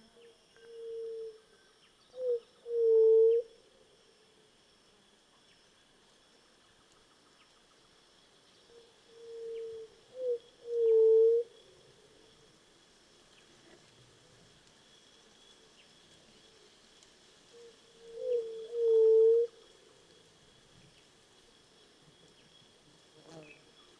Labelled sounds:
White-tipped Dove (Leptotila verreauxi)
- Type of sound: song